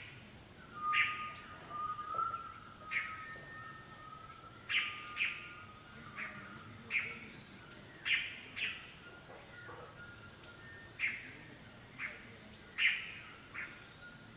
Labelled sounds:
Red-rumped Cacique (Cacicus haemorrhous)
- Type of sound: alarm call